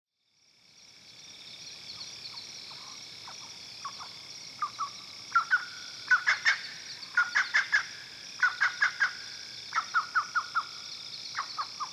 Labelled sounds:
Natal Spurfowl (Pternistis natalensis)
- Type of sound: song
- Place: Manyeleti Game Reserve, South Africa
- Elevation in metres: 360
- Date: 2023-09-30 05:00